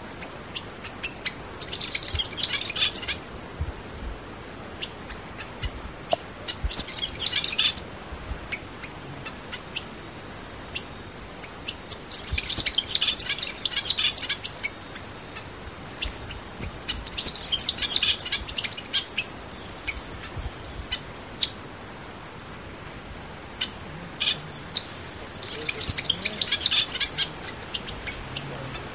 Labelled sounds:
Golden-rumped Euphonia (Chlorophonia cyanocephala)